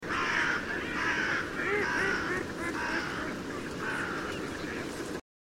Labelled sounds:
Carrion Crow (Corvus corone)
- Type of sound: flight call
- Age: adult
- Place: Birieux, Ain, Auvergne-Rhône-Alpes, France
- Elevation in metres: 280
- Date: 2019-10-20 08:30